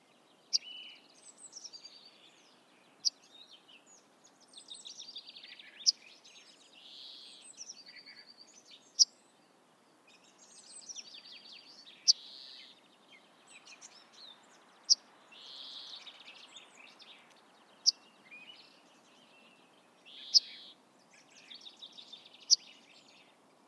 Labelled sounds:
Yellowhammer (Emberiza citrinella)
- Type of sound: call
- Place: Askö, Västerås, Sweden
- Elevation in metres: 10
- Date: 2015-04-09 06:12
- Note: Calls from a single bird in a tree